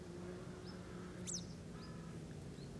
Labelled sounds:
Western Yellow Wagtail (Motacilla flava)
- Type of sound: flight call
- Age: adult
- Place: Wijk bij Duurstede, Wijk bij Duurstede, Utrecht, Netherlands
- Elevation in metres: 4
- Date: 2021-10-02 10:06
- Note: Flight call given during autumn migration. Olympus LS12 with 2 Primo EM 172 mics